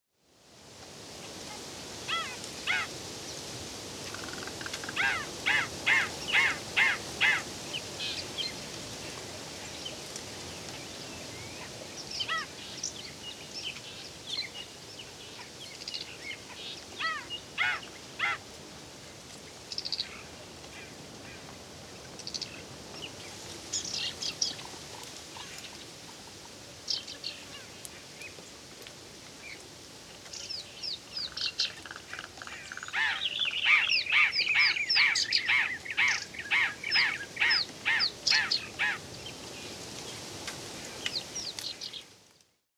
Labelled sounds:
Brown-crowned Tchagra (Tchagra australis)
- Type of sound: call
- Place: Manyeleti Game Reserve, South Africa
- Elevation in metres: 360
- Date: 2023-08-31 06:30